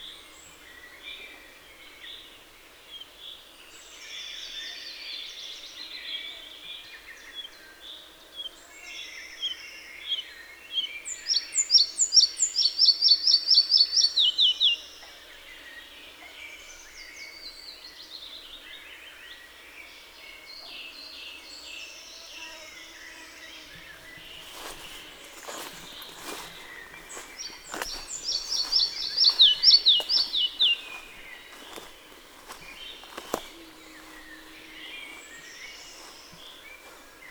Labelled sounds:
Red-breasted Flycatcher (Ficedula parva)